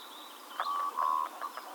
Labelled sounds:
Common Merganser (Mergus merganser)
- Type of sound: song
- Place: Brissund, Gotland, Sweden
- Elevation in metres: 0
- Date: 2015-05-26 05:40